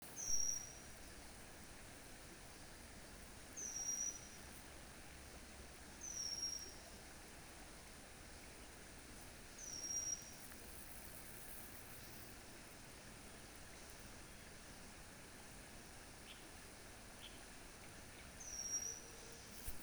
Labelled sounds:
White-crowned Forktail (Enicurus leschenaulti)
- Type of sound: call
- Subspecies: sinensis
- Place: Fuzhou, Fujian, China
- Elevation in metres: 50
- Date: 2023-01-20 06:39